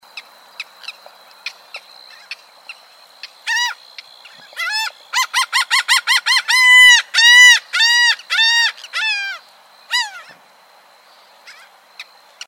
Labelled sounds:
Laughing Gull (Leucophaeus atricilla)
- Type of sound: call
- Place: Holly Beach, Cameron Par., Louisiana, United States
- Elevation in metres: 1
- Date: 2012-04-30 20:00
- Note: Natural long call (probably prompted by another flying by) from a breeding-plumaged bird perched about 4m up on a post in salt marsh. After sunset, but still light